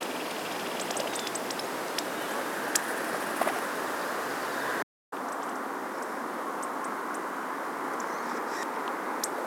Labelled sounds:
Grey-hooded Sierra Finch (Phrygilus gayi)
- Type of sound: call
- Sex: female, male
- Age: adult
- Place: Cacheuta, Mendoza, Argentina
- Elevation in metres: 1300
- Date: 2024-03-29 09:02
- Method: in the hand
- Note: Fragmentos de llamadas de dos Phrygilus gayi (macho y hembra) en las cercanías de la Virgen de Cacheuta. Fragments of calls from two Phrygilus gayi (male and female) in the vicinity of the Virgen de Cacheuta